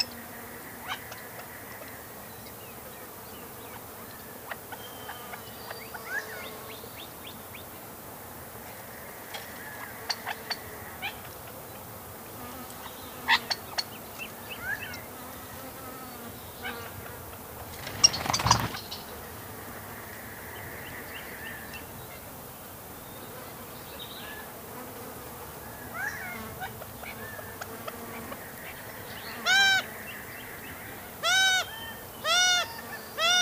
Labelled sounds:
Gambel's Quail (Callipepla gambelii)